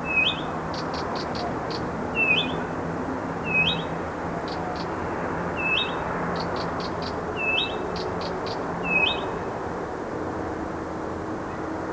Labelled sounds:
Blyth's Reed Warbler (Acrocephalus dumetorum)
- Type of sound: song